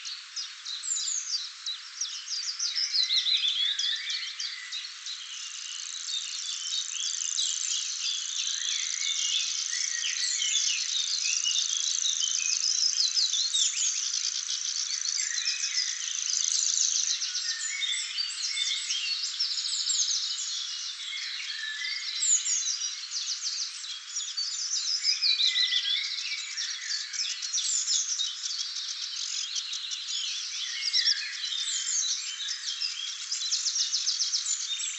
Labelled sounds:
Common Grasshopper Warbler (Locustella naevia)
- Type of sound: song
- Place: Westbroek, De Bilt, Utrecht, Netherlands
- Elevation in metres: 0
- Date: 2015-04-23 14:14